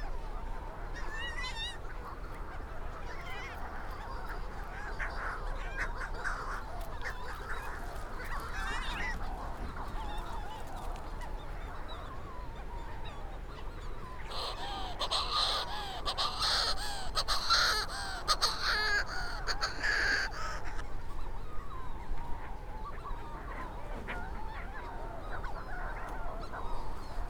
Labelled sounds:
Manx Shearwater (Puffinus puffinus)